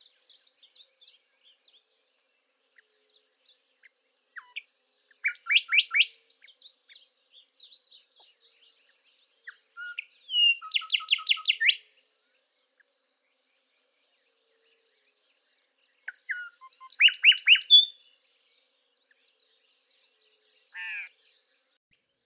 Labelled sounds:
Sinaloa Wren (Thryophilus sinaloa)
- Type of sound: song